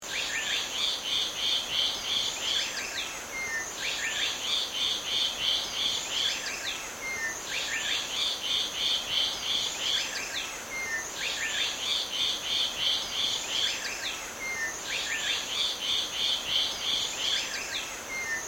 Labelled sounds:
Dark-backed Weaver (Ploceus bicolor)
- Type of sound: call
- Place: Nyumbanitu, Udzungwa Mts, Iringa Region, Tanzania
- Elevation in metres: 1440
- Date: 2003-01-02
- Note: First a very short part of the song thereafter the coarse and harsh call series